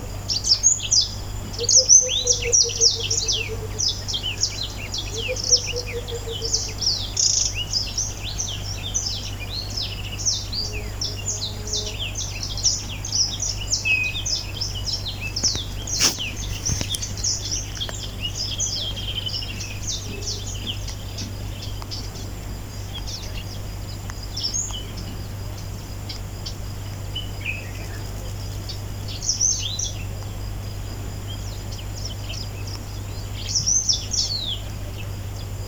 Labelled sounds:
White-rumped Seedeater (Crithagra leucopygia)
- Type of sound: song